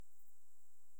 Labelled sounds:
Dark Bush-cricket (Pholidoptera griseoaptera)
- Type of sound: calling song
- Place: Vaals, Vijlen, Groenenweg, Netherlands
- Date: 2017-09-16 00:00